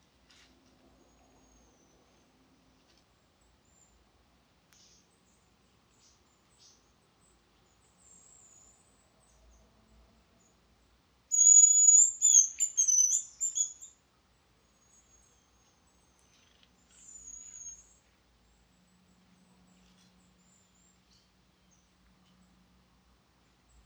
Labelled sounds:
Hazel Grouse (Tetrastes bonasia)